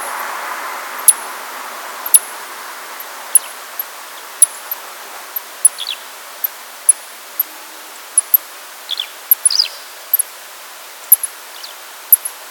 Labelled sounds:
Eurasian Skylark (Alauda arvensis)
- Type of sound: nocturnal flight call